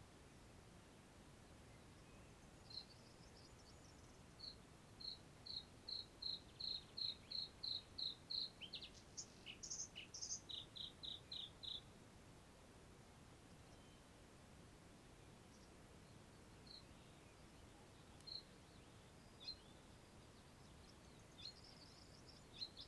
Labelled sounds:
Bluethroat (Luscinia svecica)
- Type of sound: song